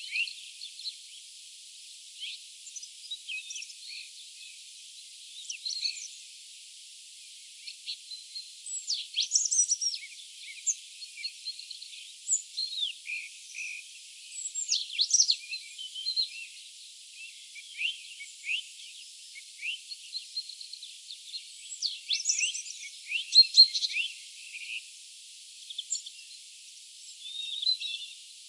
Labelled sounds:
European Robin (Erithacus rubecula)
- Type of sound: song